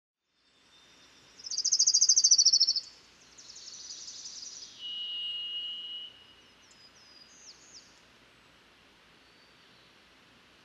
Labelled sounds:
Orange-crowned Warbler (Leiothlypis celata)
- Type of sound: song
- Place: Seward, Kenai Peninsula Borough, Alaska, United States
- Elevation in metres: 20
- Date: 2016-06-04 06:00